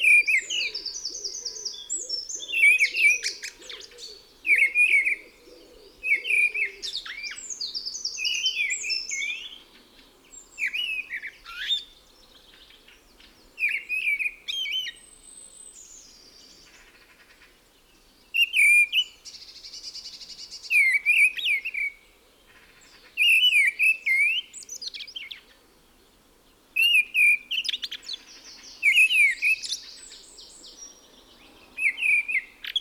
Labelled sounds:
Mistle Thrush (Turdus viscivorus)
- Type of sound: song